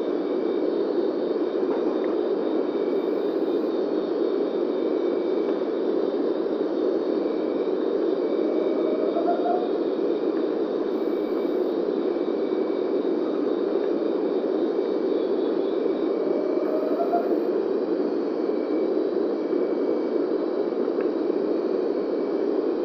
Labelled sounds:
Tropical Screech Owl (Megascops choliba)
- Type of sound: song